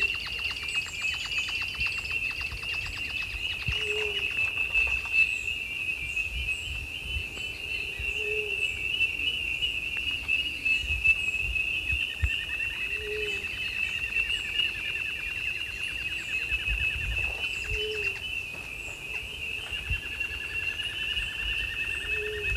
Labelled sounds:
Black-banded Woodcreeper (Dendrocolaptes picumnus)
- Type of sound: song